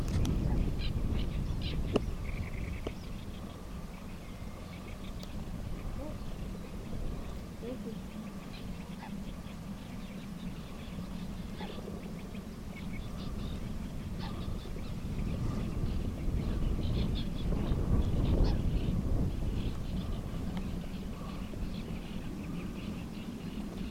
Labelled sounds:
White-winged Tern (Chlidonias leucopterus)
- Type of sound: flight call
- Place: Elsen Tasarkhai wetland, Tariat, Arkhangai, Mongolia
- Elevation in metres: 2100
- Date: 2017-06-07 15:00